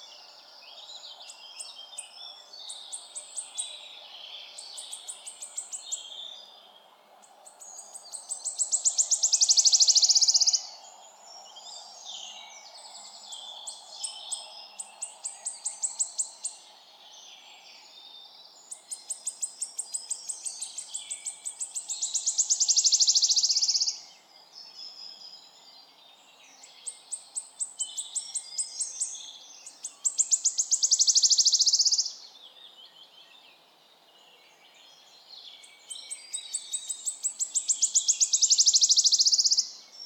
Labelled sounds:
Wood Warbler (Phylloscopus sibilatrix)
- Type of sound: song